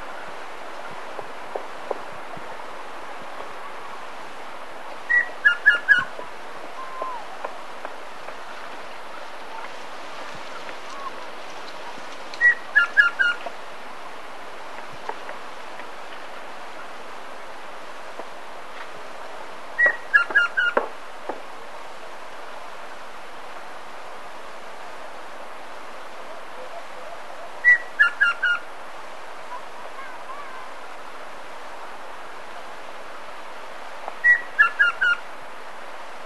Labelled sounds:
Bay Antpitta (Grallaria capitalis)
- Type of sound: song